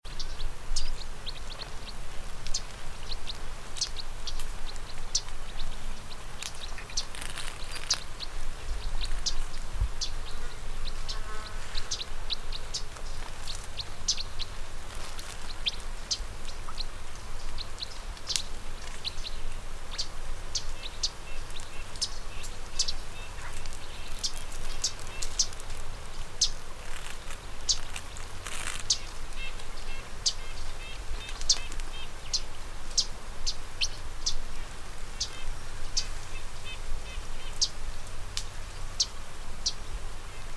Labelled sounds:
Common Yellowthroat (Geothlypis trichas)